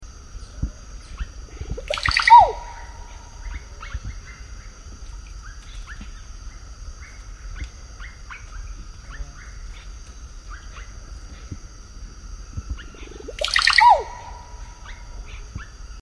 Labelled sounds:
Russet-backed Oropendola (Psarocolius angustifrons)
- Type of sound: call
- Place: Yuturi Lodge, Orellana, Ecuador
- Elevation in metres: 200
- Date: 2007-07-03 13:00